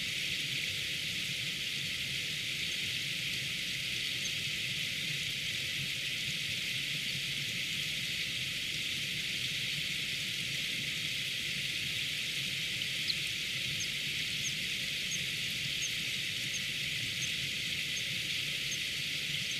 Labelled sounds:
White-throated Dipper (Cinclus cinclus)